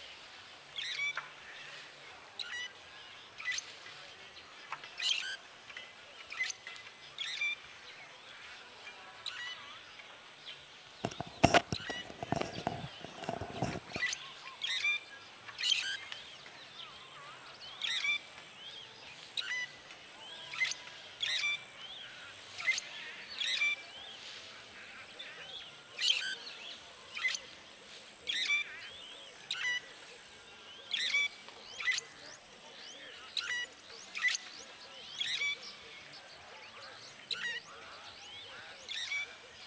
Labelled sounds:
Grey-backed Fiscal (Lanius excubitoroides)
- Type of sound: song